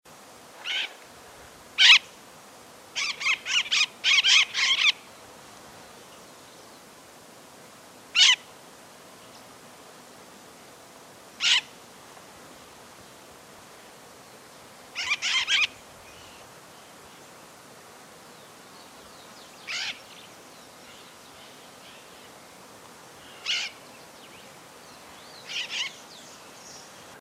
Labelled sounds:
Blue-crowned Parakeet (Thectocercus acuticaudatus)
- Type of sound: flight call
- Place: Tunal, Comarapa, Santa Cruz, Bolivia
- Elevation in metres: 1720
- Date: 2021-02-20 16:30
- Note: DCB 823-21